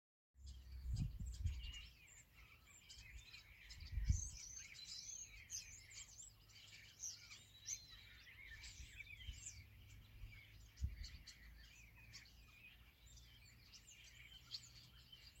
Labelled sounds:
Common Starling (Sturnus vulgaris)
- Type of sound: song, subsong
- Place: Caccuri, Province of Crotone, Calabria, Italy
- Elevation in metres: 600
- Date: 2020-12-11 09:45